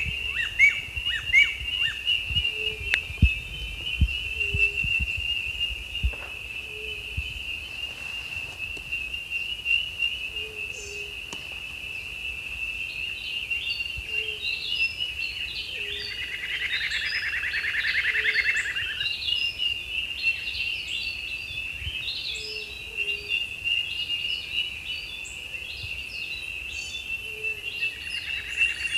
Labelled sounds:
Black-banded Woodcreeper (Dendrocolaptes picumnus)
- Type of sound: song